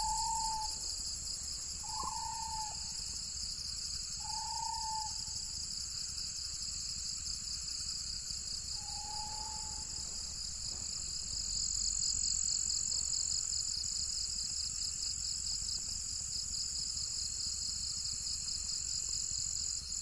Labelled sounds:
Banggai Scops Owl (Otus mendeni)
- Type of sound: call